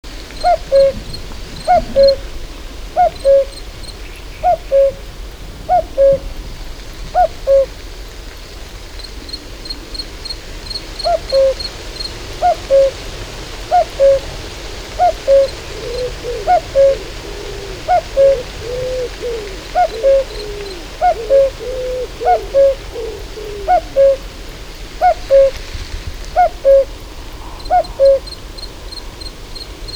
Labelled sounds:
Common Cuckoo (Cuculus canorus)
- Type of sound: call
- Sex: male
- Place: Alsónémedi, Gyáli, Pest County, Hungary
- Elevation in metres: 90
- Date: 2017-05-10 18:13